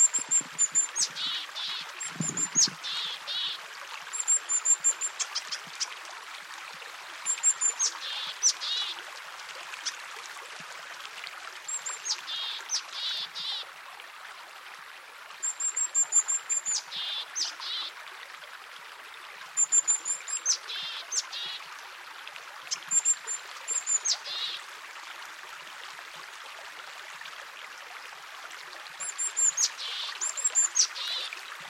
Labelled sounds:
Willow Tit (Poecile montanus)
- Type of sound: call
- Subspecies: baicalensis
- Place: Mungunmorit, Tov, Mongolia
- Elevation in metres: 1400
- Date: 2016-06-05 07:30